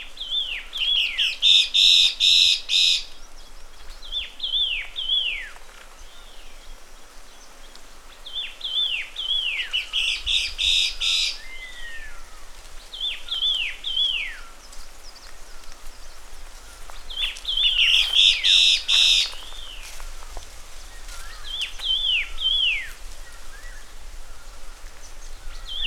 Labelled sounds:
Scaly Laughingthrush (Trochalopteron subunicolor)
- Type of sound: call, song
- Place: Fakim, Kiphire, Nagaland, India
- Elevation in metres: 2600
- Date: 2015-04-12 09:30
- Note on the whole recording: Range expansion to the South Assam (Naga) Hills. Subsp subunicolor or possible new subspecies to science?